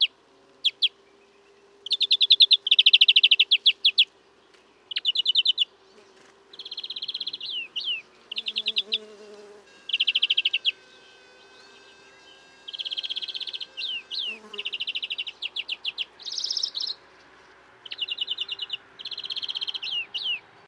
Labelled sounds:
European Greenfinch (Chloris chloris)
- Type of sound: song